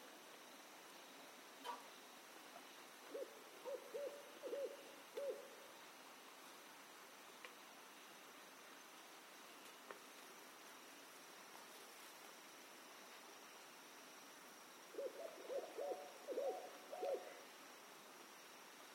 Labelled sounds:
Fulvous Owl (Strix fulvescens)